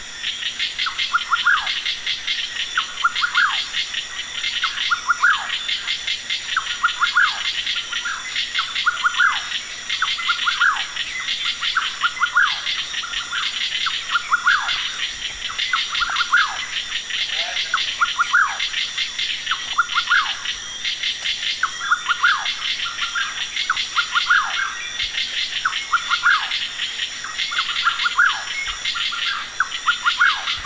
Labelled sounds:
Rufous Nightjar (Antrostomus rufus)
- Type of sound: song
- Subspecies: otiosus
- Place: Ravine la Chaloupe, near Des Barra, St. Lucia, St Lucia
- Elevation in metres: 220
- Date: 1994-04-23
- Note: Responding to playback. Cicadas and another Rufous Nightjar in background